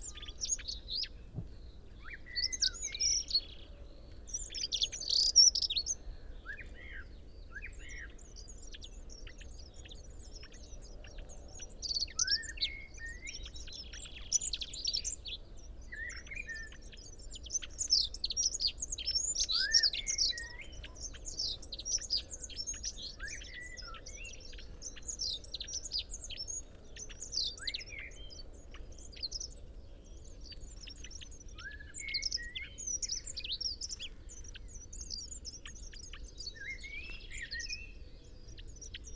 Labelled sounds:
Dunnock (Prunella modularis)
- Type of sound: song